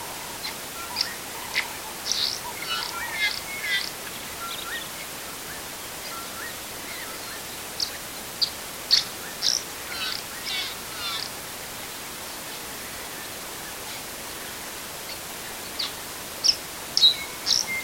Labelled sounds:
Lesser Striped Swallow (Cecropis abyssinica)
- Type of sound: call
- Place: Adelaide, Amatole, Eastern Cape, South Africa
- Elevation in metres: 1100
- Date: 2017-09-25 07:00